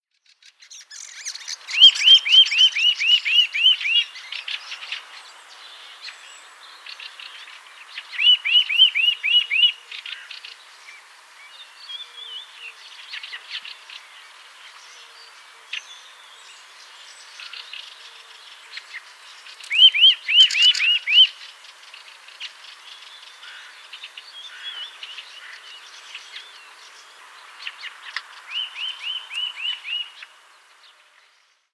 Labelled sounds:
Eurasian Nuthatch (Sitta europaea)
- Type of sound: call, song
- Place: Staupshaugen, Levanger, Nord-Trøndelag, Norway
- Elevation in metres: 20
- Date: 2015-04-28 07:00